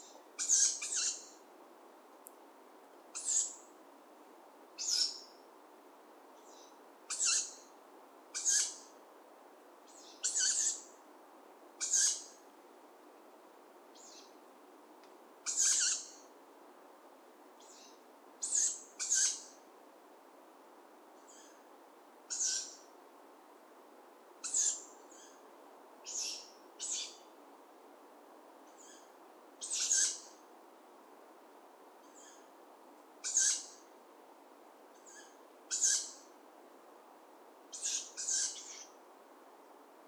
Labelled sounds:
Tawny Owl (Strix aluco)
- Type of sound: begging call